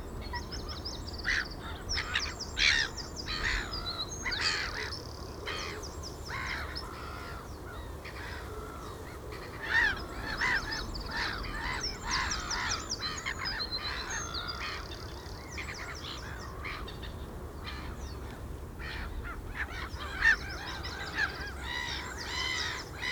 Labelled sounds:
Black-headed Gull (Chroicocephalus ridibundus)